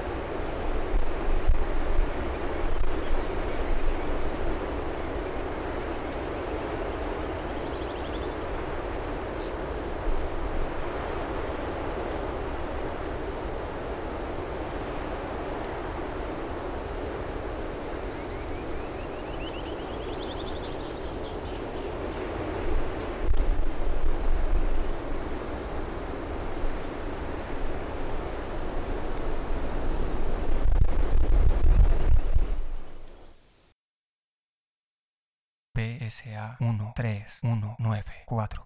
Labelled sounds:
White-chinned Thistletail (Asthenes fuliginosa)